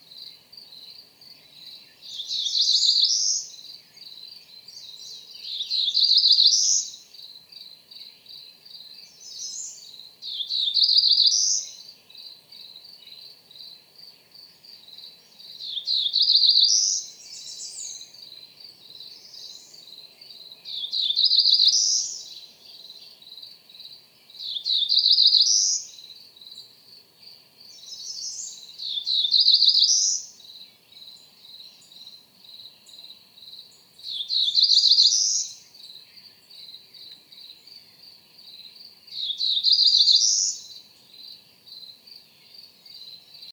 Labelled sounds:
Cerulean Warbler (Setophaga cerulea)
- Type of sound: song